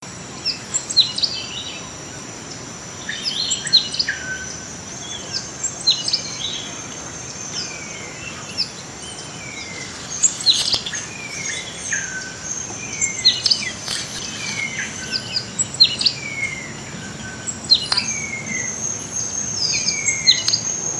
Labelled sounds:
White-lored Euphonia (Euphonia chrysopasta)
- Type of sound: song
- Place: Manaus, Amazonas, Brazil
- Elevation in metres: 110
- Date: 2019-07-31 8:18
- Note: Na torre do MUSA. In the tower of the MUSA